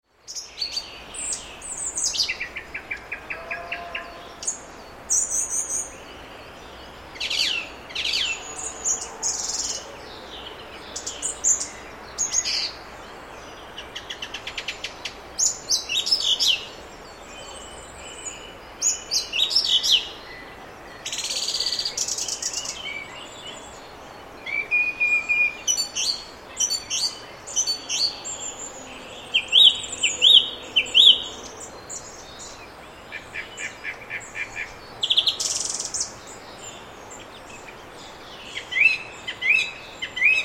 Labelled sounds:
Song Thrush (Turdus philomelos)
- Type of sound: song
- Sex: male
- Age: adult
- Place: Sisalde, Ames, A Coruña, Galicia, Spain
- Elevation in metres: 30
- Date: 2021-02-22 19:00
- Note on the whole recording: C zone. The same place and the same perch than XC621801, XC622083 , HPF 300